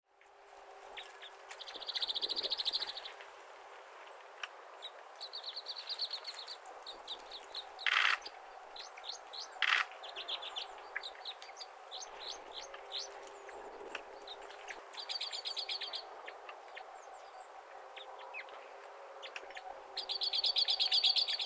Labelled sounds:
Two-barred Crossbill (Loxia leucoptera)
- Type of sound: song
- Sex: male
- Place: Gmina Lipowiec Kościelny, mławski, mazowieckie, Poland
- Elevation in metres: 160
- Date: 2014-03-07 13:00